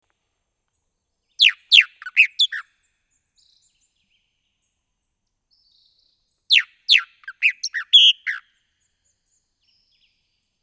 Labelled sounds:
Bahama Mockingbird (Mimus gundlachii)
- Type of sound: song
- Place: The Y, South Abaco, Bahamas
- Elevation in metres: 10
- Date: 2016-05-19 09:10
- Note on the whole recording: songs from the same bird as in XC331594